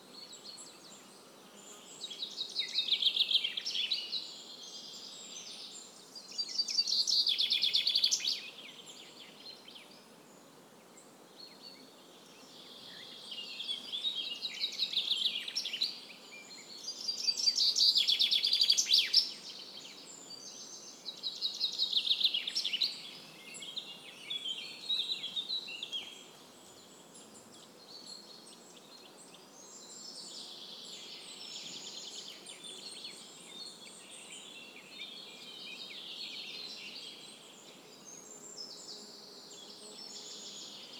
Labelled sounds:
Common Chaffinch (Fringilla coelebs)
- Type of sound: song